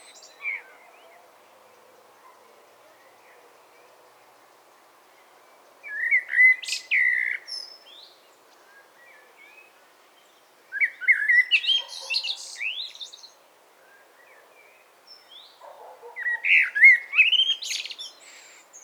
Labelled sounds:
Common Blackbird (Turdus merula)
- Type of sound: song